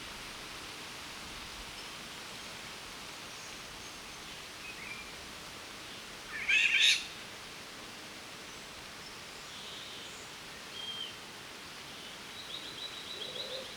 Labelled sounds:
Eurasian Golden Oriole (Oriolus oriolus)